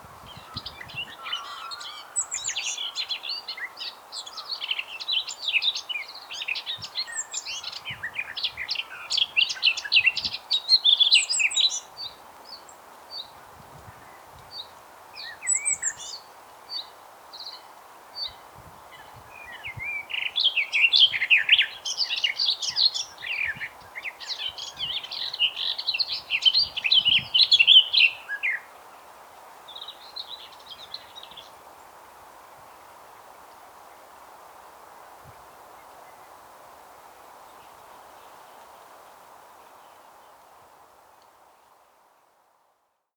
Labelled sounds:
Garden Warbler (Sylvia borin)